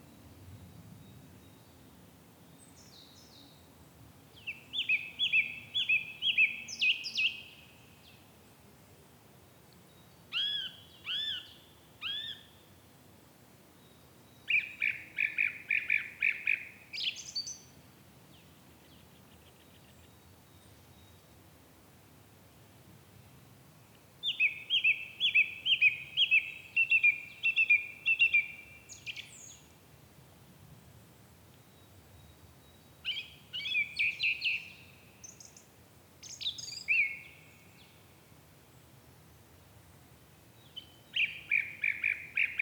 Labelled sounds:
Song Thrush (Turdus philomelos)
- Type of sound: song